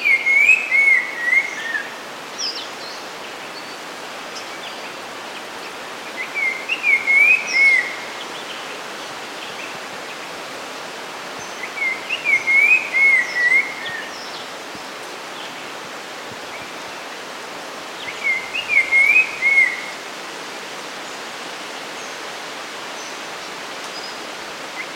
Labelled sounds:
Red-faced Liocichla (Liocichla phoenicea)
- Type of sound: song